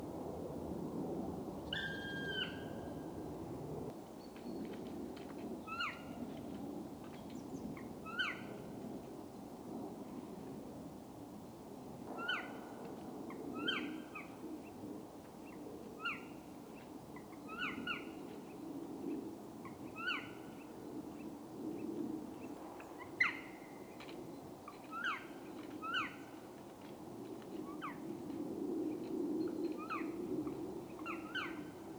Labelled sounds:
Black Woodpecker (Dryocopus martius)
- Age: adult
- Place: Gaaden, Mödling District, Lower Austria, Austria
- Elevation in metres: 360
- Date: 2024-02-28 14:00